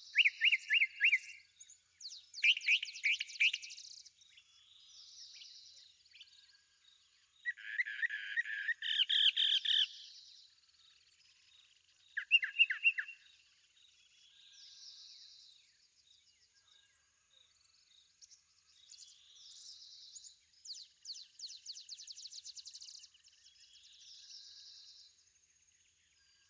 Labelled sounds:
Northern Mockingbird (Mimus polyglottos)
- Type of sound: song